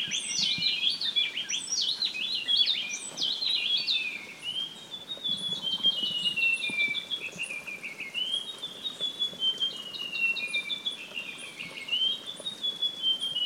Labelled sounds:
Russet-crowned Warbler (Myiothlypis coronata)
- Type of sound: song